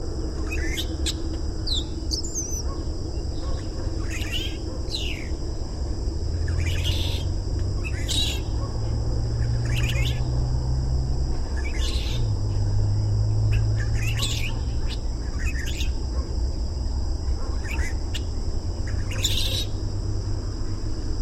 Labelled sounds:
Red-winged Blackbird (Agelaius phoeniceus)
- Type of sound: song
- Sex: male
- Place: Minatitlán, Minatitlán, Veracruz, Mexico
- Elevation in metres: 20
- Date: 2017-01-18 07:30